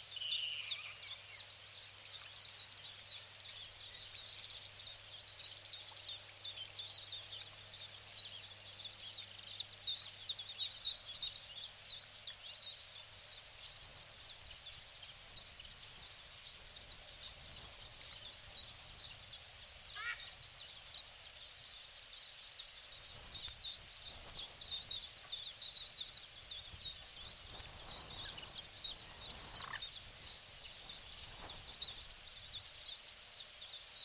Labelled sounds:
Common Chiffchaff (Phylloscopus collybita)